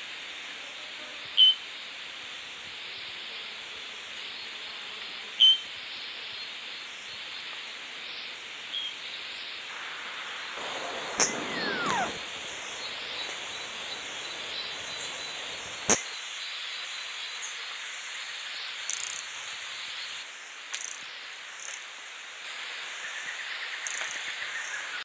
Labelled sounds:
Fiery-capped Manakin (Machaeropterus pyrocephalus)
- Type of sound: song